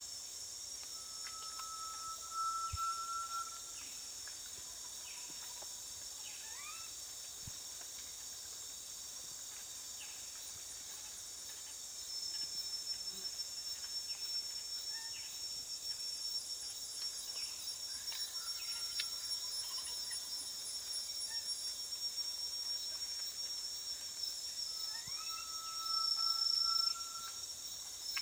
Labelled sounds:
Black-crowned Pitta (Erythropitta ussheri)
- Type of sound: song
- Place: Danum Valley Field Centre, Danum Valley, Sabah, Borneo, Malaysia
- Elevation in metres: 600
- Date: 2009-07-21 11:00